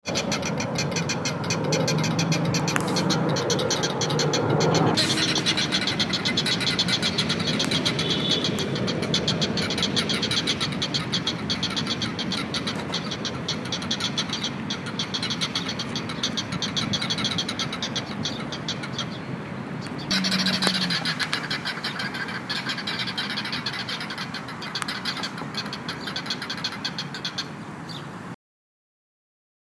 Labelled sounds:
Ridgway's Rail (Rallus obsoletus)
- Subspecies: levipes